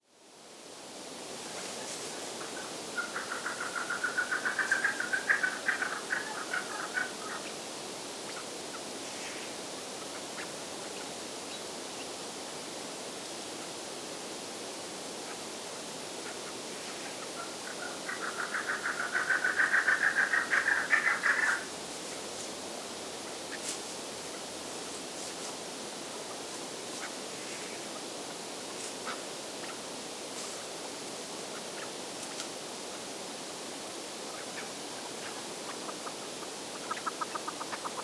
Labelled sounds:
Chukar Partridge (Alectoris chukar)
- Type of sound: call, flight call, song
- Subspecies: pubescens
- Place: 千灵山, Beijing, China
- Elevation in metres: 150
- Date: 2023-01-07 11:02
- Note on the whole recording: a flock of a dozen feasting between stones, calling and making foraging sounds, same group as in XC782797, the whole group taking off at the end of the recording